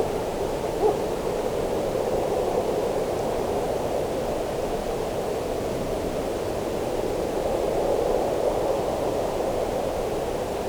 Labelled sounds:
Ural Owl (Strix uralensis)